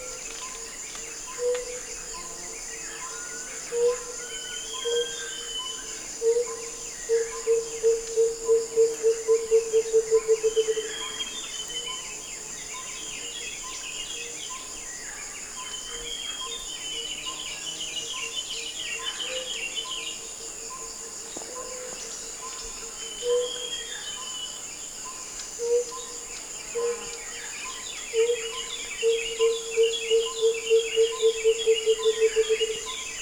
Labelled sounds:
Blue-headed Wood Dove (Turtur brehmeri)
- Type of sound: song
- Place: Abrufo forest, Ghana
- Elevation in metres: 190
- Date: 2018-02-07 09:00